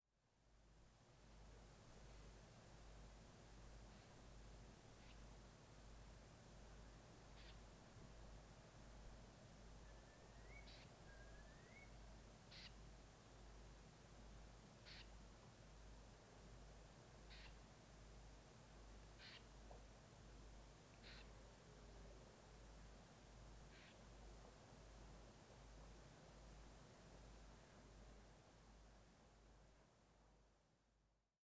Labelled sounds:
Common Snipe (Gallinago gallinago)
- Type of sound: flight call
- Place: Rùm, Highland Council, Scotland, United Kingdom
- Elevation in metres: 10
- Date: 2021-08-31 05:16